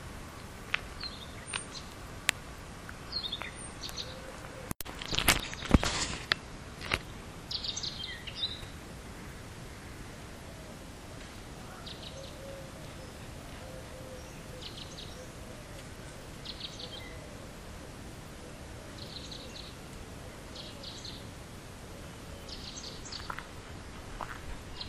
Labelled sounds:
Eurasian Blackcap (Sylvia atricapilla)
- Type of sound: aberrant, song
- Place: Montpellier, Hérault, Occitanie, France
- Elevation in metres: 40
- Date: 2020-04-01 07:30